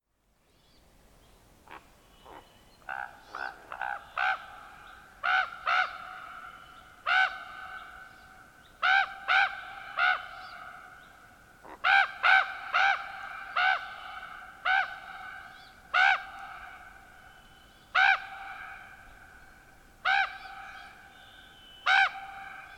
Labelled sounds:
Northern Raven (Corvus corax)
- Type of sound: call
- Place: Malå Municipality, Västerbottens län, Sweden
- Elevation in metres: 380
- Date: 2020-05-26 04:30